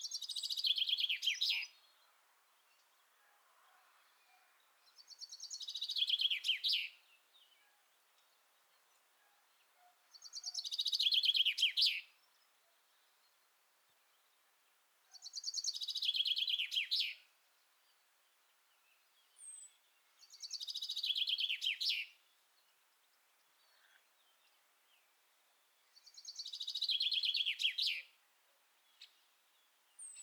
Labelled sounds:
Common Chaffinch (Fringilla coelebs)
- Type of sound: song